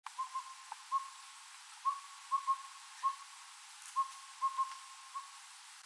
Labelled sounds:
Collared Owlet (Taenioptynx brodiei)
- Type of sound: song
- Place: Khao Yai National Park, Thailand
- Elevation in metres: 700
- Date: 2017-11-11 09:30